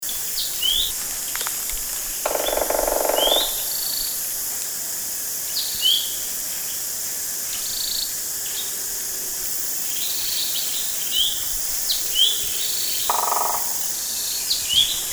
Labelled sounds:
Pale-headed Woodpecker (Gecinulus grantia)
- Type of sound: drumming
- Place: Dong Nai, Tân Phú, Đồng Nai, Vietnam
- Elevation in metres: 120
- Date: 2018-03-24 11:30
- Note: In dense, tall bamboo along road north of Park HQ